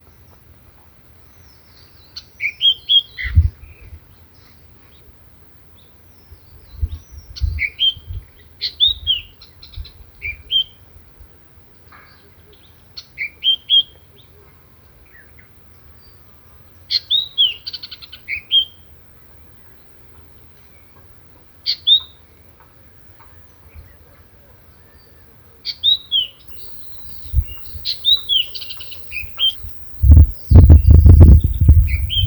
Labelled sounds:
Brown Parisoma (Curruca lugens)
- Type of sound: call, song
- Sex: female, male
- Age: adult
- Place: Monduli, Monduli, Arusha Region, Tanzania
- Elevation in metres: 1700
- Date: 2021-03-26 10:30
- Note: Habitat of this birds is Canopy in these on of the Acacia, it moves so fast finding the insects as the warbler behaviour